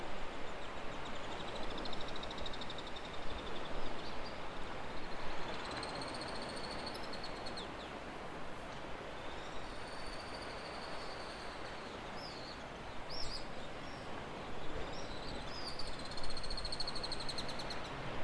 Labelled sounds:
Alpine Swift (Tachymarptis melba)
- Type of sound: call
- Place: Baix Empordà (near Begur), Girona, Catalunya, Spain
- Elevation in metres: 90
- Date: 2020-07-05 11:30